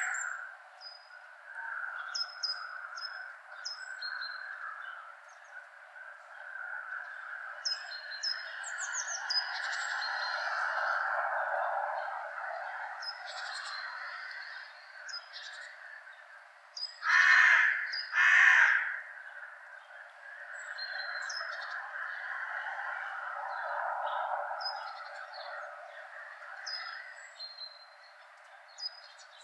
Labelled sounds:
Carrion Crow (Corvus corone)
- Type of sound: call